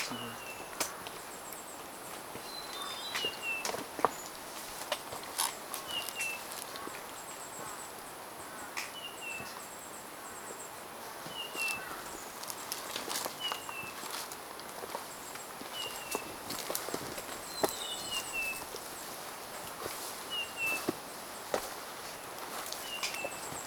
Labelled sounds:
Taiwan Bullfinch (Pyrrhula owstoni)
- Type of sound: song
- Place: Mount Sylvia, Taiwan
- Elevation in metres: 2200
- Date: 2020-06-22 11:30